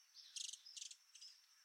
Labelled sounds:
Purple-bibbed Whitetip (Urosticte benjamini)
- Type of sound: call
- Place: Mindo, Cantón San Miguel de Los Bancos, Pichincha, Ecuador
- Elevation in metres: 1500
- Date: 2023-10-03 08:30